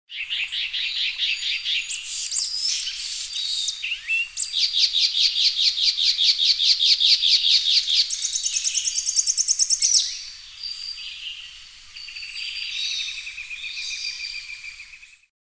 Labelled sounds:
Violaceous Euphonia (Euphonia violacea)